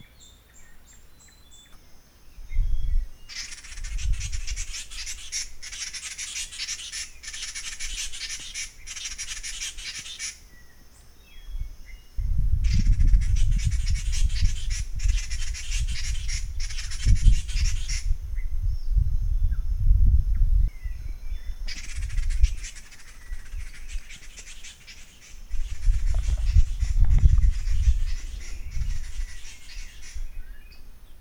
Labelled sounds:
Band-backed Wren (Campylorhynchus zonatus)
- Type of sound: song